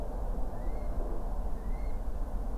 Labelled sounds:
Little Grebe (Tachybaptus ruficollis)
- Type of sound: nocturnal flight call
- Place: Great Britain (near Severn Beach), South Gloucestershire, England, United Kingdom
- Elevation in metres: 10
- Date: 2020-04-07 04:10
- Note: Tascam DR05X, no modifications, bird not seen